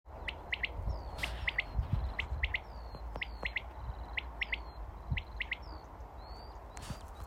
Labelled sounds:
Common Quail (Coturnix coturnix)
- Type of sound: song
- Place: Chichester District (near Charlton), West Sussex, England, United Kingdom
- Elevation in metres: 100
- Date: 2022-06-01 10:30
- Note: Solitary bird situated either i) low down and deep in an isolated hedgerow (primarily clematis vitalba) planted on a grass bank or ii) in the field immediately behind the aforementioned hedgerow. The subject would make other “warming up” sounds (not captured in recording) prior to the main “call” . A bird, possibly the subject, was then seen leaving the immediate area. However visual observations were limited due to the speed and small period of observation; brown plumage and larger in size than Alauda arvensis. For reference, weather conditions: warm and clear skied, other birds seen in the immediate area:: Alauda arvensis, Alectoris rufa & Spinus spinus. Identified from audio by Camille Vacher as Coturnix coturnix